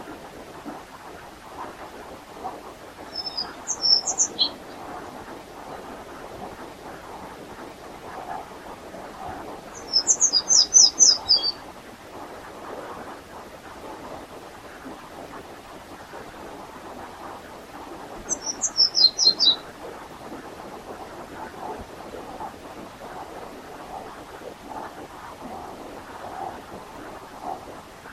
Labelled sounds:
Semicollared Flycatcher (Ficedula semitorquata)